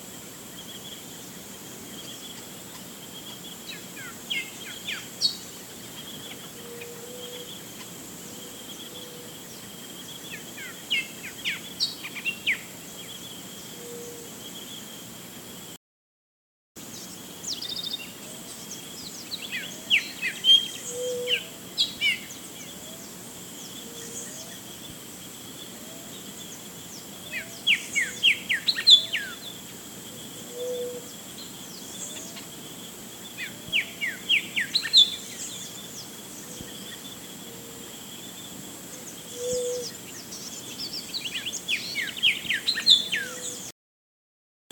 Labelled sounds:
Olivaceous Saltator (Saltator olivascens)